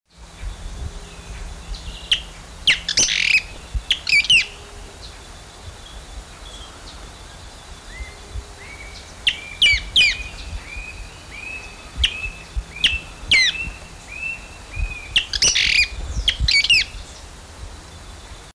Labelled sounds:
Serra do Mar Tyrant-Manakin (Neopelma chrysolophum)
- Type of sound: song
- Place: Boraceia Biological Station, SP state, Brazil
- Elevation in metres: 950
- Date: 1996-09-30 06:20
- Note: in low montane bushy vegetation - same individual as recorded in XC279619